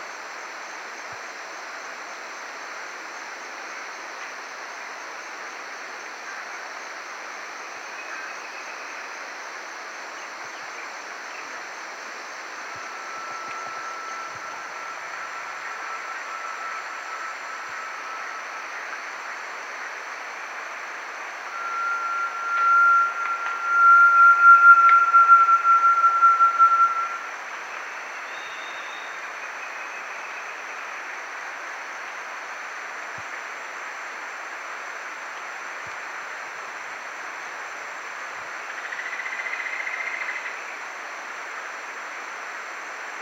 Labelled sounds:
Brazilian Tinamou (Crypturellus strigulosus)
- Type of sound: song